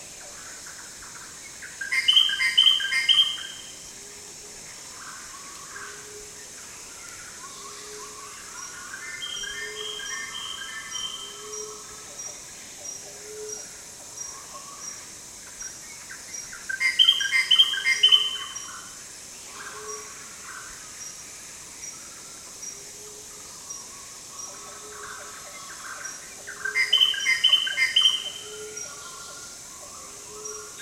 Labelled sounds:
Greater Racket-tailed Drongo (Dicrurus paradiseus)
- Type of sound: song
- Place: Danum Valley Field Centre, Danum Valley, Sabah, Borneo, Malaysia
- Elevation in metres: 160
- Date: 2015-08-19 09:30
- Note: ID corrected